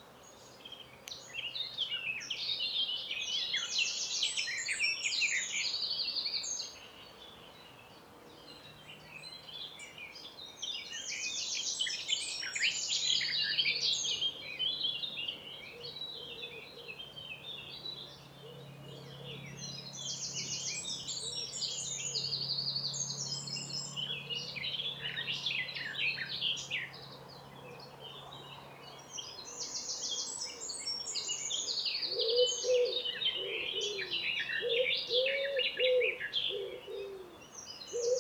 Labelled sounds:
Garden Warbler (Sylvia borin)
- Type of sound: song